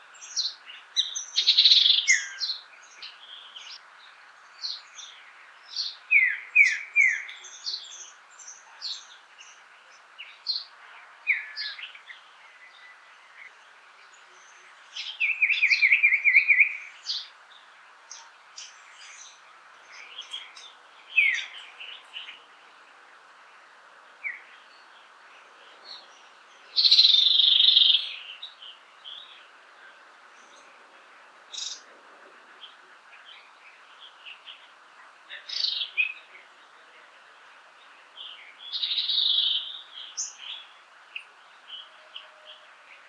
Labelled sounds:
Common Iora (Aegithina tiphia)
- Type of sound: call, song
- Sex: male
- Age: adult
- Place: Tambon Lam Pho, Amphoe Bang Bua Thong, Chang Wat Nonthaburi, Thailand
- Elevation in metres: 0
- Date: 2021-01-19 10:00